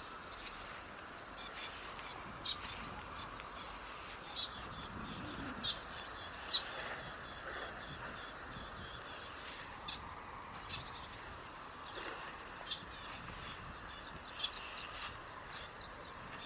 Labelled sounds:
Eurasian Reed Warbler (Acrocephalus scirpaceus)
- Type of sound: begging call